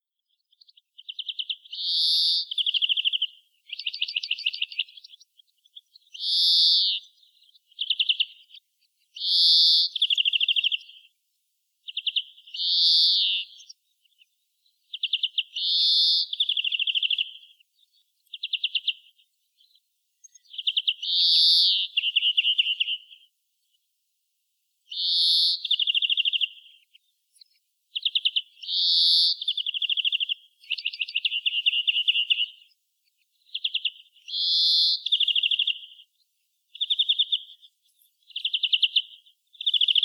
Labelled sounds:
European Greenfinch (Chloris chloris)
- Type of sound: song
- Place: Vendœuvres, Indre, Centre, France
- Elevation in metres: 110
- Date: 2015-07-26 10:24